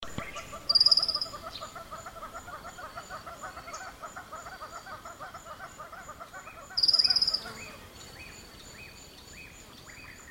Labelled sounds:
Black Cuckooshrike (Campephaga flava)
- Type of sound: call, song
- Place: Brindavan River Camp, Zambezi River, Zambia
- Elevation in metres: 360
- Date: 2012-12-30 07:30
- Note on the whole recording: Male and female together in mopane woodland. Fairly common in area